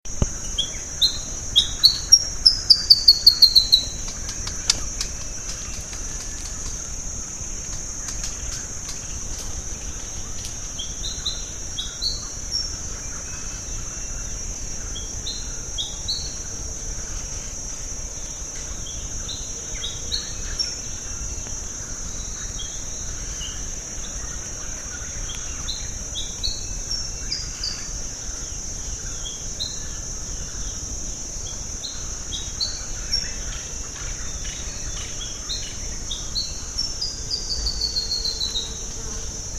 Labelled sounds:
Olive Sunbird (Cyanomitra olivacea)
- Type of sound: call, song
- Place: Kakamega Forest Reserve, Kenya
- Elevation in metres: 1600
- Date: 2012-04-09